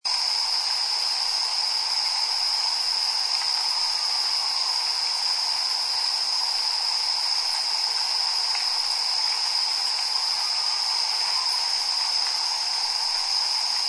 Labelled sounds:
Eastern Screech Owl (Megascops asio)
- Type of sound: song
- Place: Honness @ Slaterville Rd (near Ithaca), Tompkins County, New York, United States
- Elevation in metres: 240
- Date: 2020-07-30 03:00